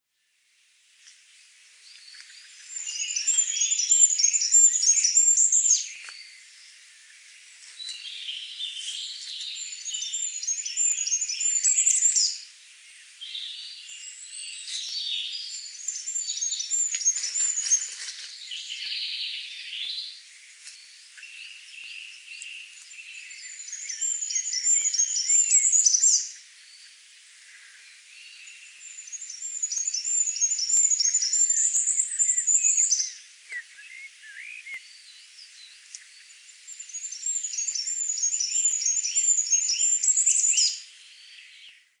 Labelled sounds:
Goldcrest (Regulus regulus)
- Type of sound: song
- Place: Chartreuse mountains, France
- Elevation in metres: 1350
- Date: 2012-05-10 20:00